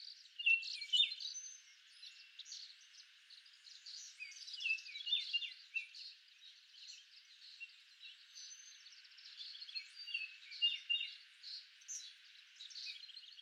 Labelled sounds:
Baltimore Oriole (Icterus galbula)